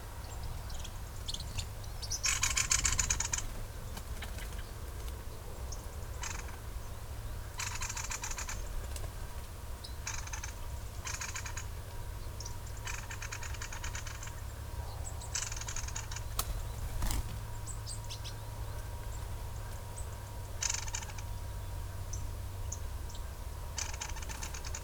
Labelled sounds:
Mistle Thrush (Turdus viscivorus)
- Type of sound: call
- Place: Ryedale District (near Helperthorpe), North Yorkshire, England, United Kingdom
- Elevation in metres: 80
- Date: 2014-10-29 06:45
- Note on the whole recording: Mistle thrush call ... not filtered ... open lavalier mics fixed to bush ... birds protecting 'their tree' against all comers